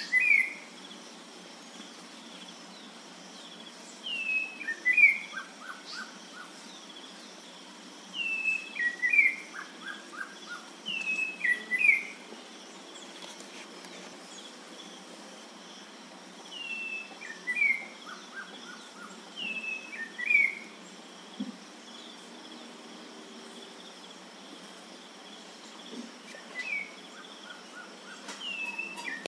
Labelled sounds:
White-browed Robin-Chat (Cossypha heuglini)
- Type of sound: song